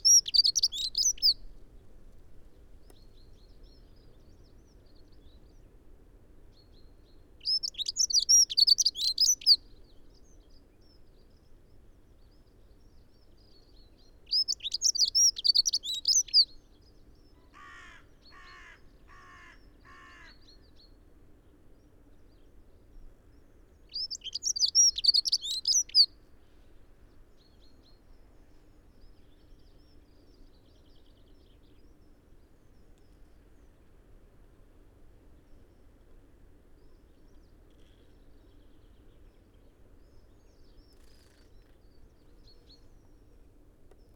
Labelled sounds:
Dunnock (Prunella modularis)
- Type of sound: song